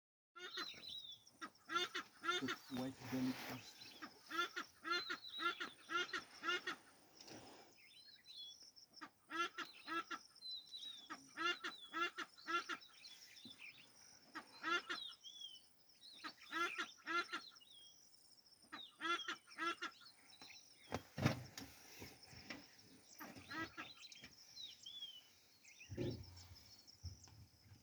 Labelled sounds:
White-bellied Bustard (Eupodotis senegalensis)
- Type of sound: call
- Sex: male
- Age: adult
- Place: Ikoma, Serengeti, Mara Region, Tanzania
- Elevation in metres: 1300
- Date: 2021-04-08 08:30